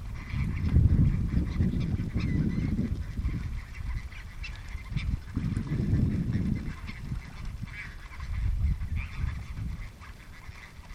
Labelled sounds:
Bonaparte's Gull (Chroicocephalus philadelphia)
- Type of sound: call